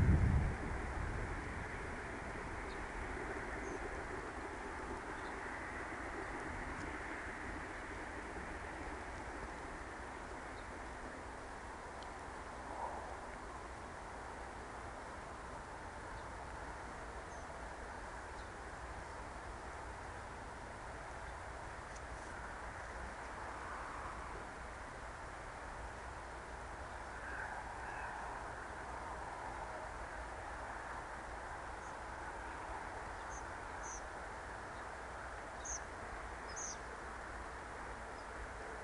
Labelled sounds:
Ortolan Bunting (Emberiza hortulana)
- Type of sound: flight call